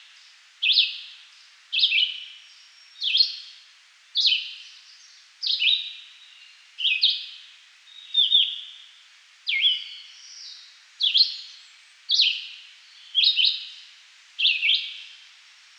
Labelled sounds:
Red-eyed Vireo (Vireo olivaceus)
- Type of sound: song